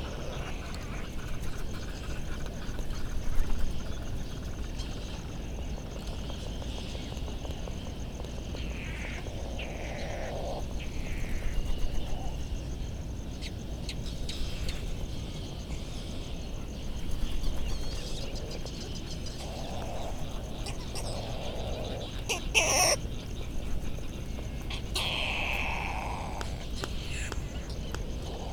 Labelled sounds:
Bonin Petrel (Pterodroma hypoleuca)